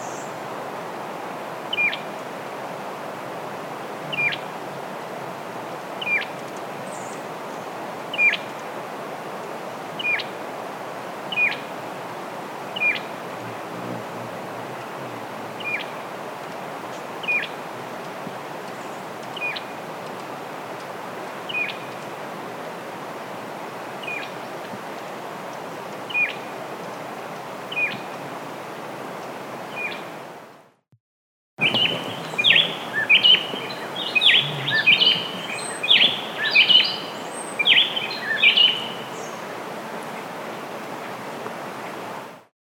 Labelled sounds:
Grey-breasted Wood Wren (Henicorhina leucophrys)